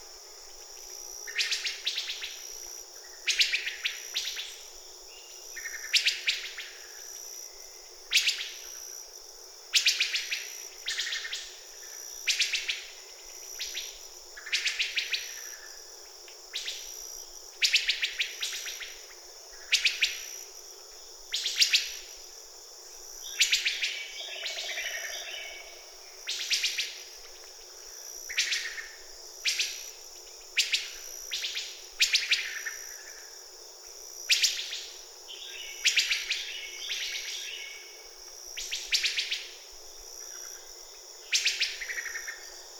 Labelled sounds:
Wood Thrush (Hylocichla mustelina)
- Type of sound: call